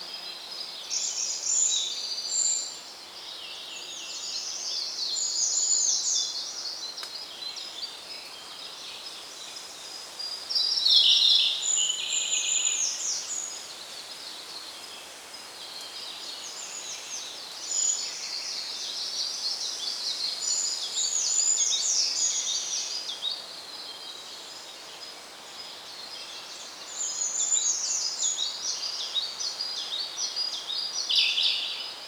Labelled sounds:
Common Chiffchaff (Phylloscopus collybita)
- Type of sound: song